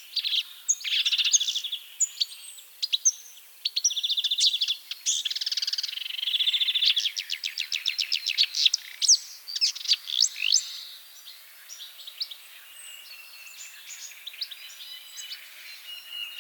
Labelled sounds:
Marsh Warbler (Acrocephalus palustris)
- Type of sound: song